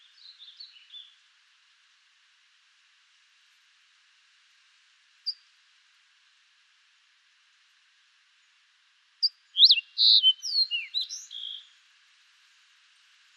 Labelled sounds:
Slate-colored Fox Sparrow (Passerella schistacea)